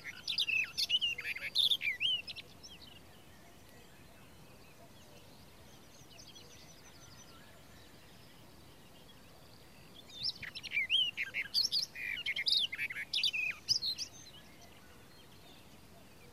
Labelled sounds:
Barred Warbler (Curruca nisoria)
- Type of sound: song